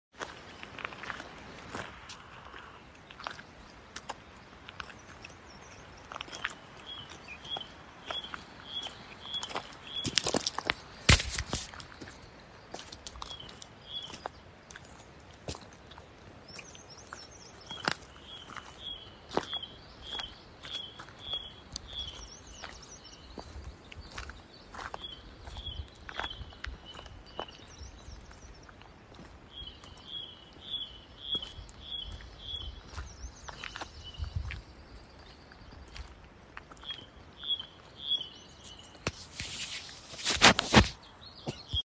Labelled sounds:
Sichuan Bush Warbler (Locustella chengi)
- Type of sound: song
- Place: Longcanggou, Ya'an, Sichuan, China
- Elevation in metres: 1400
- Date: 2022-07-02 09:00